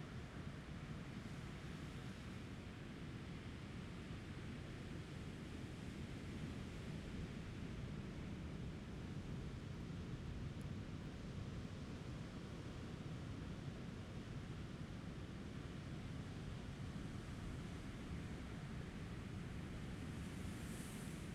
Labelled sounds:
Grey Petrel (Procellaria cinerea)
- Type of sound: song